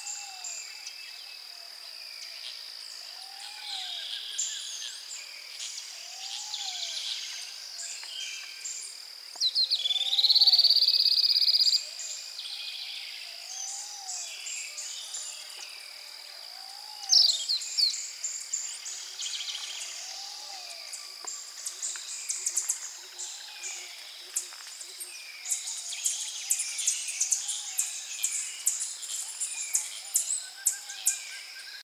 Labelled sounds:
Foothill Elaenia (Myiopagis olallai)